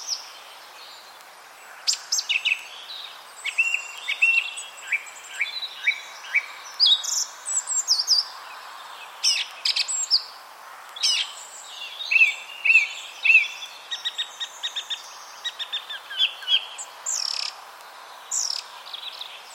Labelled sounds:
Song Thrush (Turdus philomelos)
- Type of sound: song